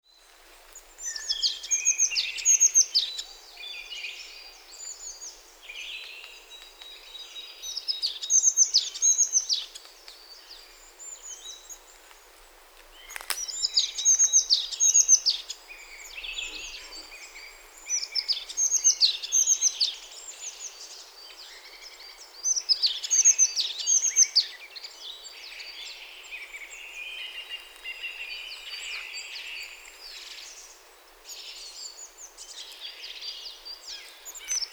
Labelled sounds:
European Crested Tit (Lophophanes cristatus)
- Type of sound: call
- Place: Gmina Lipowiec Kościelny, mławski, mazowieckie, Poland
- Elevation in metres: 170
- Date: 2017-03-17 07:30